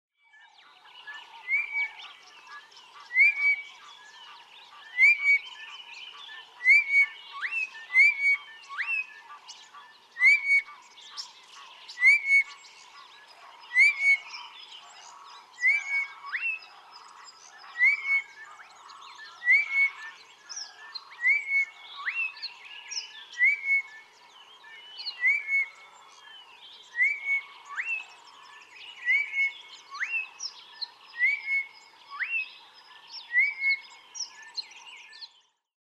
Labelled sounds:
Southern Boubou (Laniarius ferrugineus)
- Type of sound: song
- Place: South of Swellendam, Western Cape, South Africa
- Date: 2017-09-27 08:00